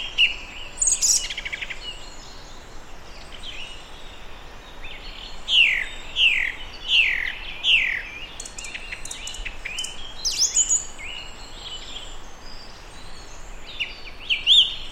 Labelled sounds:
Song Thrush (Turdus philomelos)
- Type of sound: song